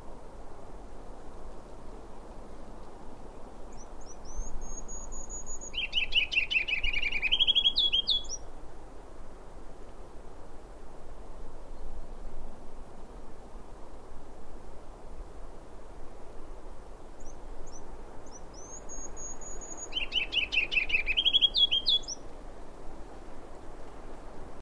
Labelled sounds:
Ruby-crowned Kinglet (Corthylio calendula)
- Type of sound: song